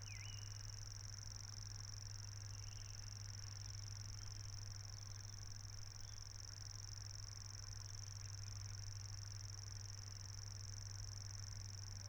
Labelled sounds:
Common Grasshopper Warbler (Locustella naevia)
- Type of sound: song